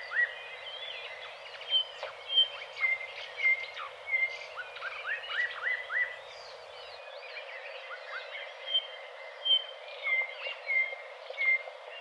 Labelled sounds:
Rüppell's Robin-Chat (Cossypha semirufa)